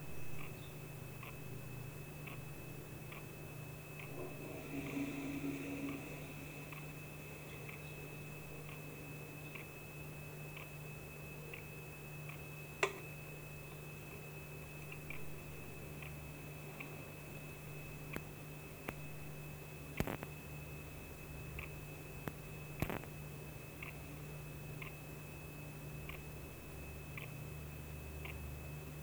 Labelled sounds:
Poecilimon inflatus